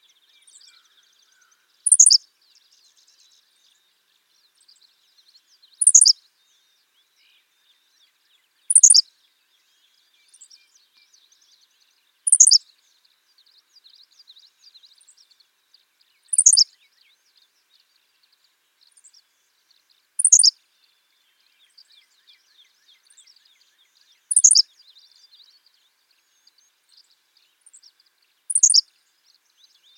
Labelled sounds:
Henslow's Sparrow (Centronyx henslowii)
- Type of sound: song